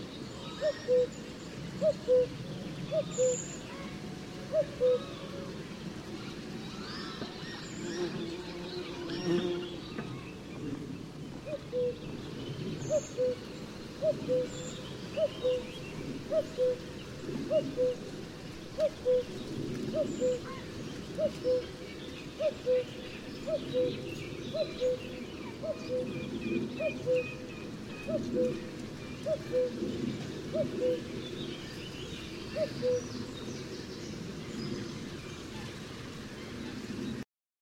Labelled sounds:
Common Cuckoo (Cuculus canorus)
- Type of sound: song